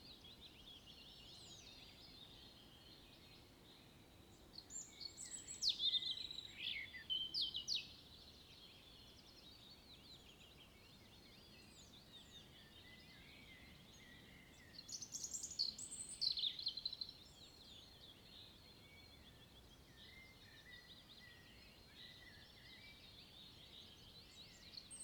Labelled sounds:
European Robin (Erithacus rubecula)
- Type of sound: song